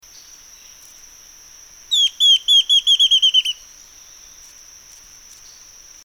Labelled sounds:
Duida Woodcreeper (Lepidocolaptes duidae)
- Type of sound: song
- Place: Mirador de Lumbaqui, Sucumbios, Ecuador
- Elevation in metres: 850
- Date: 2011-07-25 14:10